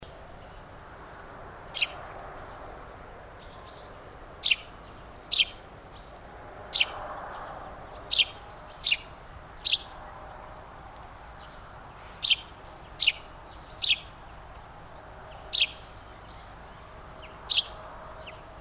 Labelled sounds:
Eurasian Tree Sparrow (Passer montanus)
- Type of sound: call
- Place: Bauska, Semigalia, Latvia
- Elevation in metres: 30
- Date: 2014-08-15 05:30